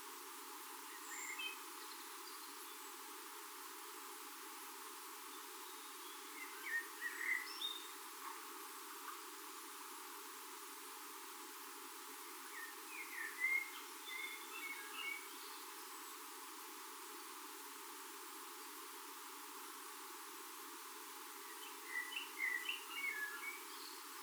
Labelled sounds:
Common Blackbird (Turdus merula)
- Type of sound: song